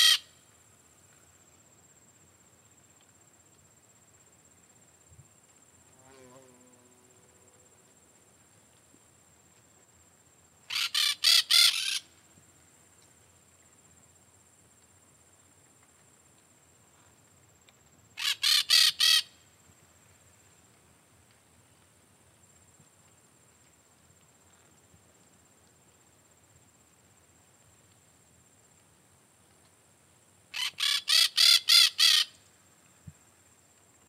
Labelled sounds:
Peach-fronted Parakeet (Eupsittula aurea)
- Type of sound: alarm call